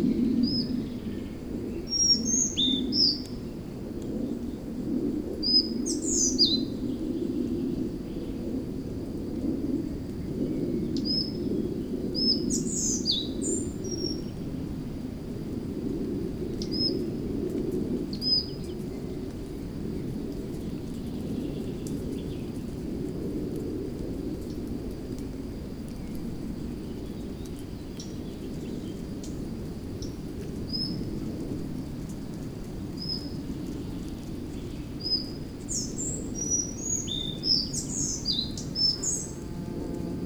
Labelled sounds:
Collared Flycatcher (Ficedula albicollis)